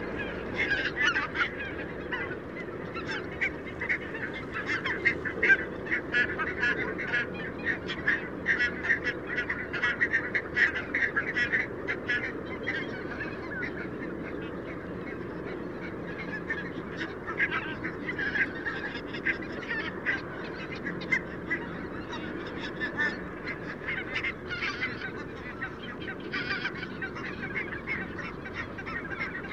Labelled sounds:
Barnacle Goose (Branta leucopsis)
- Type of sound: call